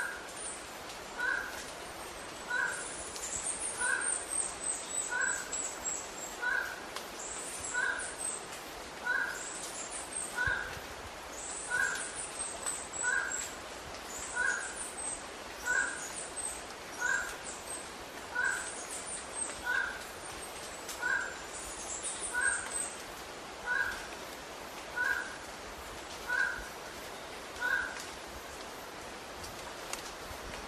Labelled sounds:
Highland Tinamou (Nothocercus bonapartei)
- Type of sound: song